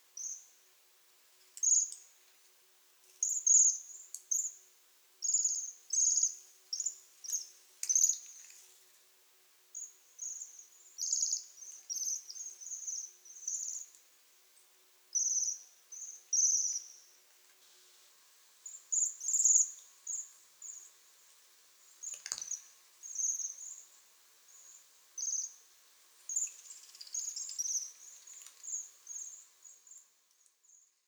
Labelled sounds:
Bohemian Waxwing (Bombycilla garrulus)
- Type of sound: song